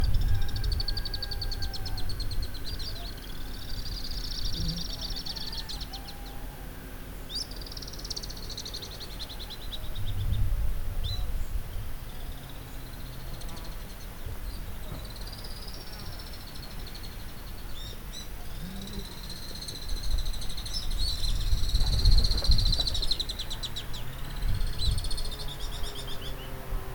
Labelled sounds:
Alpine Swift (Tachymarptis melba)
- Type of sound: flight call, song
- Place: Lipari (near Filicudi Porto), Provincia di Messina, Sicilia, Italy
- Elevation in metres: 200
- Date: 2021-07-21 07:45